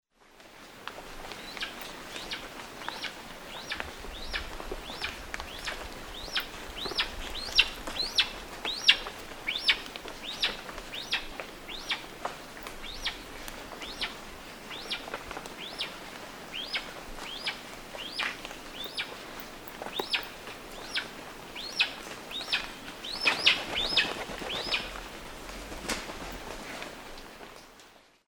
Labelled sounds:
Sickle-winged Guan (Chamaepetes goudotii)
- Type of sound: alarm call
- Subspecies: tschudii
- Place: Napo: 'Cabañas San Isidro', 1-2 km SW Cosanga, Ecuador
- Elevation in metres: 2050